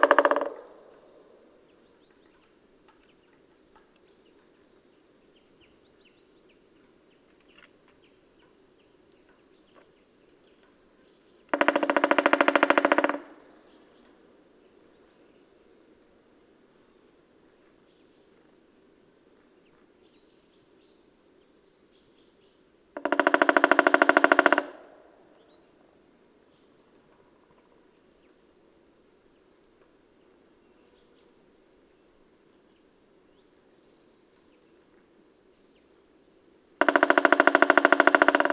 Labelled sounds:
Eurasian Three-toed Woodpecker (Picoides tridactylus)
- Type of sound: drumming